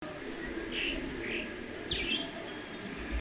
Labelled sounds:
Grey-breasted Martin (Progne chalybea)
- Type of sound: flight call
- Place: Monte Alegre, Telêmaco Borba, Paraná, Brazil
- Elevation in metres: 850
- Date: 2017-12-07 15:30
- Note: FCF2354 - Fonoteca Casa da Floresta